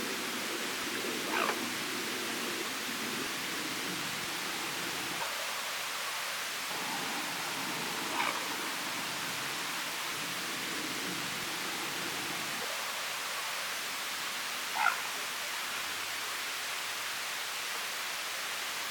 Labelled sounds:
Common Goldeneye (Bucephala clangula)
- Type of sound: call
- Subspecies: americana
- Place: Carter Lake, Larimer County, Colorado, United States
- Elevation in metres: 1800
- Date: 2016-01-03 17:00
- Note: Calling softly from large reservoir in lower Rocky Mountain foothills. Recording amplified, filtered and spliced to remove interfering sounds